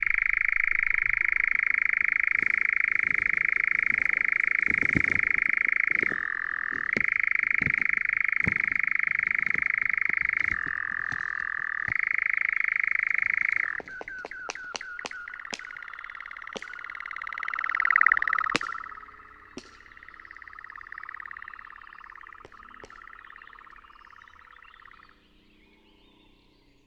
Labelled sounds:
European Nightjar (Caprimulgus europaeus)
- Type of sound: song
- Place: Storskogen, Trögden, Uppland, Sweden
- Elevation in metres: 30
- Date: 2023-06-16 01:46
- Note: Flies straight over the mics, while producing wing claps